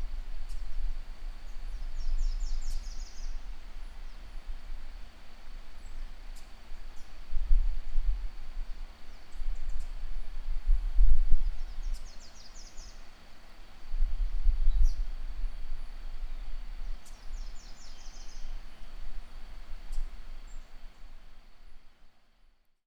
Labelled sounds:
Slate-throated Whitestart (Myioborus miniatus)